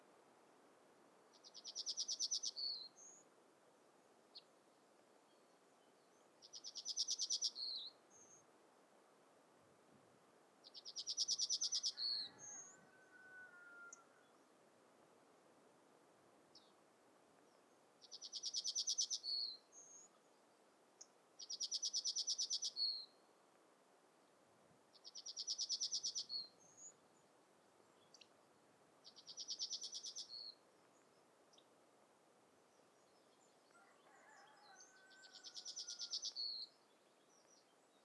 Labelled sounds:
Yellowhammer (Emberiza citrinella)
- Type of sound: song
- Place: Sobibór Forest, Włodawa, włodawski, lubelskie, Poland
- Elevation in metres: 170
- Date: 2022-02-22 07:10